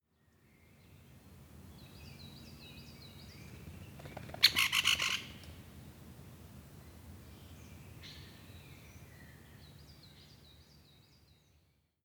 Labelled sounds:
Great Spotted Woodpecker (Dendrocopos major)
- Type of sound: call
- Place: Naturpark Stromberg-Heuchelberg, Baden-Württemberg, Germany
- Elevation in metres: 400
- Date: 2020-04-03 17:32
- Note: Unattended recording from frequently used forest track in mixed forest. High-pass filter 75 Hz 48 dB. Equipment: Sony PCM-D100. Extract of XC589341. Not exact location